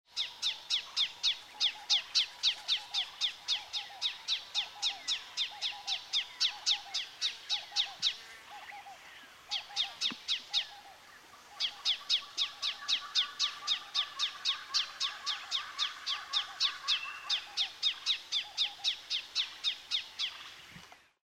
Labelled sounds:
Scarlet-chested Sunbird (Chalcomitra senegalensis)
- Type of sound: call
- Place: Kiang West, Lower River, Gambia
- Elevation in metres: 40
- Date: 2018-06-22 07:00